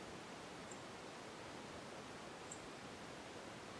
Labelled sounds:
Song Thrush (Turdus philomelos)
- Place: Sare, Pyrénées-Atlantiques, Nouvelle-Aquitaine, France
- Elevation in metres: 440
- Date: 2020-08-23 06:45